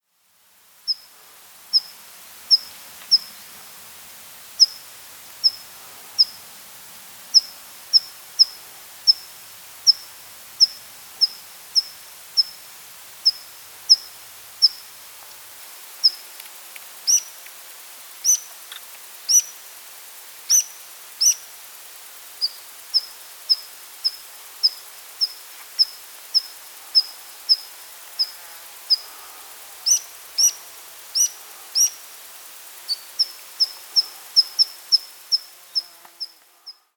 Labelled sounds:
Water Pipit (Anthus spinoletta)
- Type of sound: alarm call
- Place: Monte Ortigara, Asiago, Vicenza, Veneto, Italy
- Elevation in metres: 2000
- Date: 2018-08-01 10:30